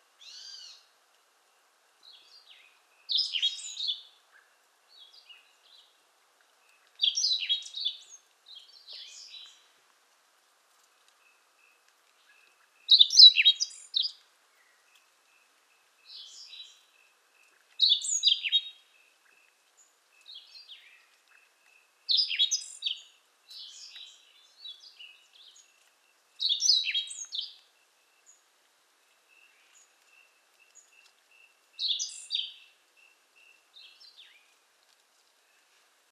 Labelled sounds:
Orange-billed Nightingale-Thrush (Catharus aurantiirostris)